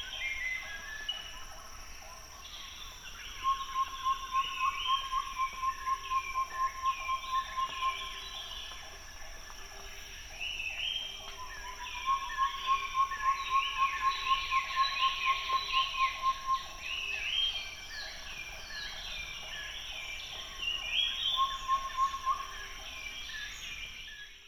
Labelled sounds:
Black-throated Babbler (Stachyris nigricollis)
- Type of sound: song